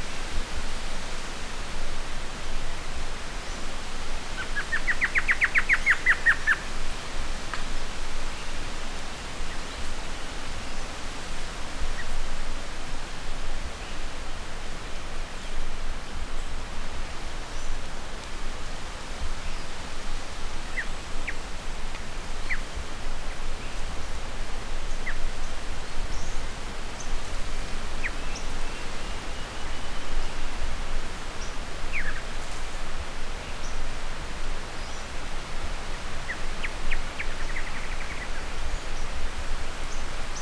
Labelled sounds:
Large-billed Antwren (Herpsilochmus longirostris)